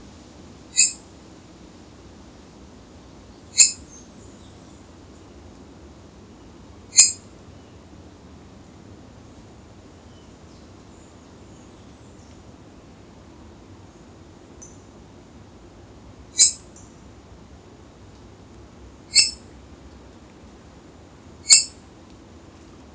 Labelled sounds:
White-bellied Tody-Tyrant (Hemitriccus griseipectus)
- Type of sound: call
- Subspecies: naumburgae
- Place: RVS Mata do Buraquinho, João Pessoa, Paraíba, Brazil
- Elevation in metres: 20
- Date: 2016-12-16 16:54